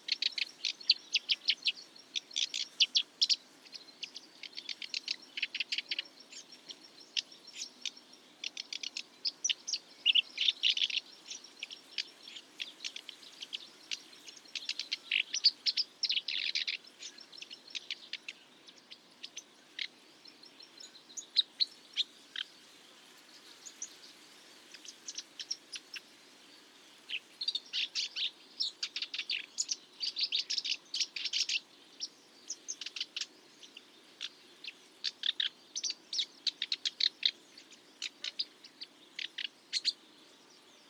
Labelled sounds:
Black-browed Reed Warbler (Acrocephalus bistrigiceps)
- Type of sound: subsong